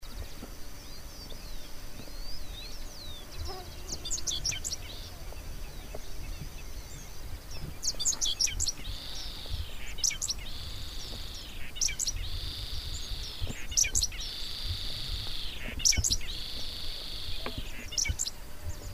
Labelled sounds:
Correndera Pipit (Anthus correndera)
- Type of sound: alarm call, flight call, song
- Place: Campo Peix (puente Barral), 25 de Mayo, Pcia. Buenos Aires, Argentina
- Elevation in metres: 40
- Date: 2013-01-12 18:00